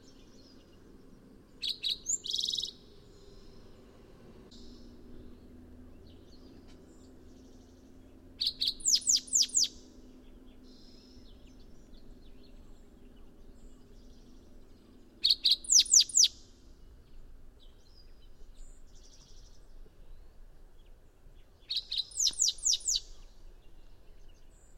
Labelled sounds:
Spotted Towhee (Pipilo maculatus)
- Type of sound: song